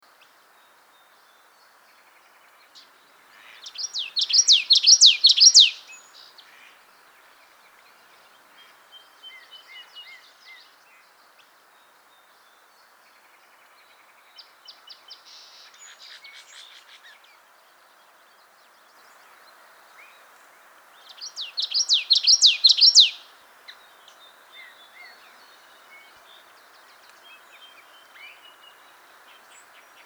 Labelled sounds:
Common Yellowthroat (Geothlypis trichas)
- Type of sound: song
- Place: San Joquin Wildlife Sanctuary, Irvine, Orange County, California, United States
- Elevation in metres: 10
- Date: 2015-05-17 10:42